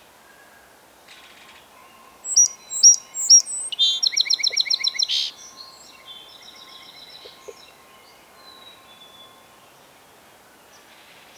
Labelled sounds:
Song Sparrow (Melospiza melodia)
- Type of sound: song